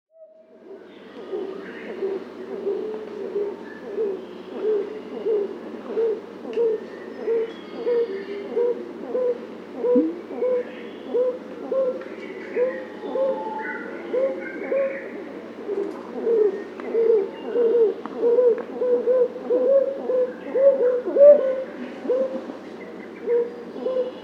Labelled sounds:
Northern Boobook (Ninox japonica)
- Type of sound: song
- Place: Tairo-Ike, Miyakejima, Japan
- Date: 2015-05-21 18:00